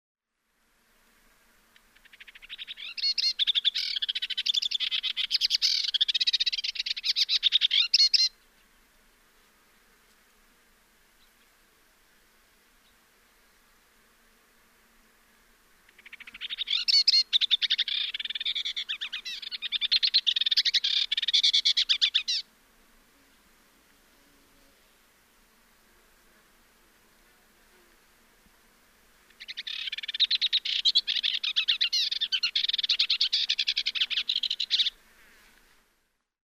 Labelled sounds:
Sykes's Warbler (Iduna rama)
- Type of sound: song
- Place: Zheltorangy, Kazakhstan
- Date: 2023-05-25 14:00